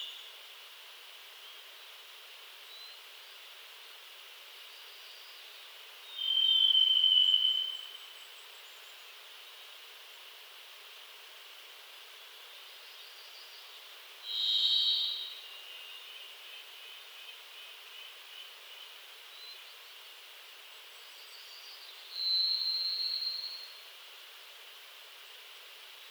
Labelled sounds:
Varied Thrush (Ixoreus naevius)
- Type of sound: song